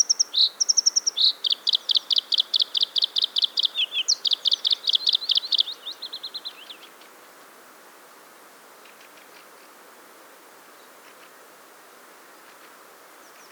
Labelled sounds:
Bluethroat (Luscinia svecica)
- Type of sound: song